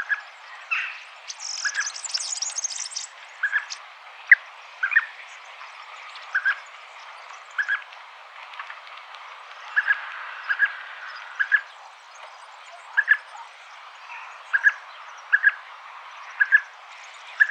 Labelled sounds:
European Bee-eater (Merops apiaster)